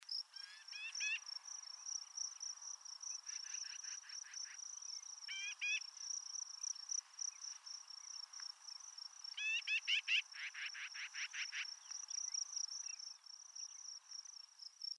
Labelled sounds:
Black-billed Magpie (Pica hudsonia)
- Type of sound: call
- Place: Clover Valley, Elko County, Nevada, United States
- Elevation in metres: 1700
- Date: 2018-06-12 10:33
- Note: calls from a small group, apparently a family group